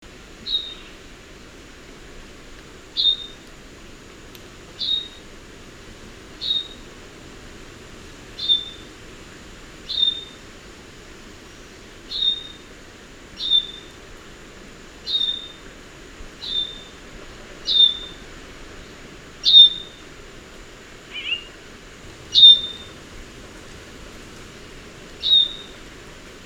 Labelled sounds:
Grey-headed Bulbul (Brachypodius priocephalus)
- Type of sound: call
- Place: Tambdi Surla, Bhagwan Mahaveer Wildlife Sanctuary, Goa, India
- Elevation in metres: 190
- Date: 2009-05-24 08:00